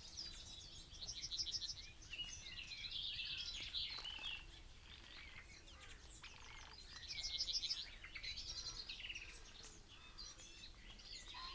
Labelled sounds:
Yellowhammer (Emberiza citrinella)
- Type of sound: song